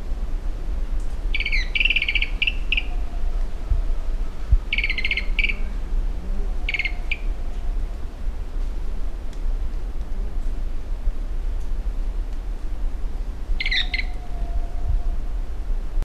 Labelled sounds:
Wied's Tyrant-Manakin (Neopelma aurifrons)
- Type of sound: song